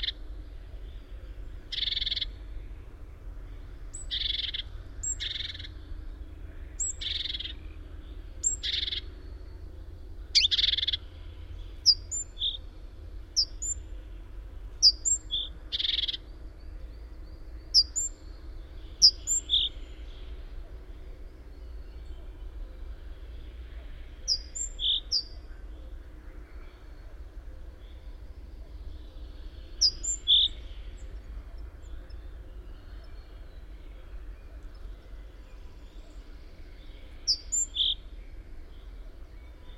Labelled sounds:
Great Tit (Parus major)
- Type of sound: call